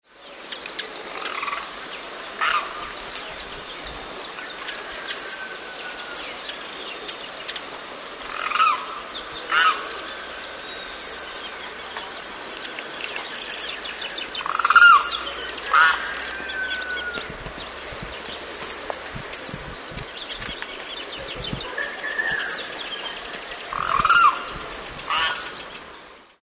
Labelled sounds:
Limpkin (Aramus guarauna)
- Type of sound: song
- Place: Parque Nacional De La Uva, La Unión, Valle del Cauca, Colombia
- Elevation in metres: 950
- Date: 2018-09-30 10:30